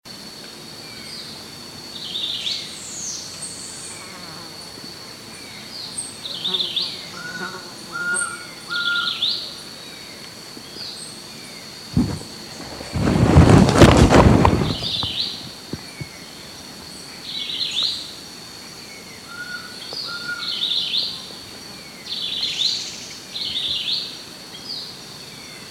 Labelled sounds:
Rufous-naped Greenlet (Pachysylvia semibrunnea)
- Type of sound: song
- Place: Napo: Napo Galeras, Ecuador
- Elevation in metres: 1175
- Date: 2005-04-01 07:05